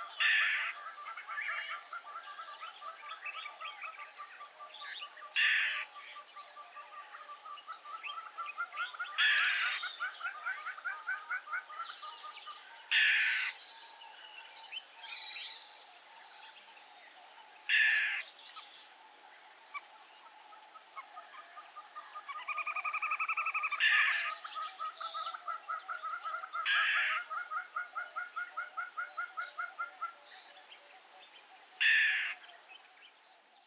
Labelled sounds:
Abyssinian Roller (Coracias abyssinicus)
- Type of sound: call